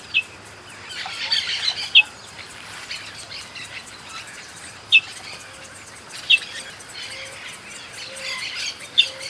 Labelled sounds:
Rusty-collared Seedeater (Sporophila collaris)
- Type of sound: call
- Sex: male
- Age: adult
- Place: Setor Samambaia, mata seca, perto da UFG-Agronomia, Goiânia-Goiás, Brazil
- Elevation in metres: 750
- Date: 2021-03-11 6:57